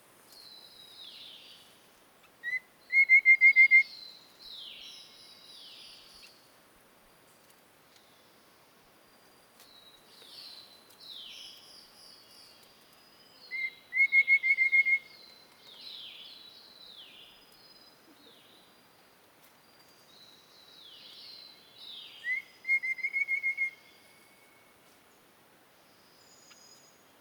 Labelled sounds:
Rufous-capped Babbler (Cyanoderma ruficeps)
- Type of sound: song
- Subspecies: praecognitum
- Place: Taiwan, Nantou County, Taiwan Province
- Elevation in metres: 1300
- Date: 2020-01-03 08:25